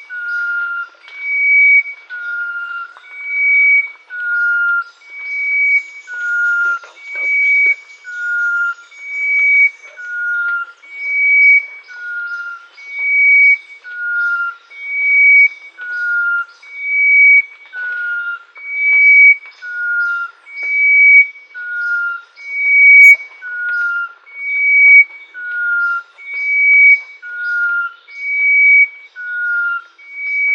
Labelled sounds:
Chestnut-breasted Wren (Cyphorhinus thoracicus)
- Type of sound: alarm call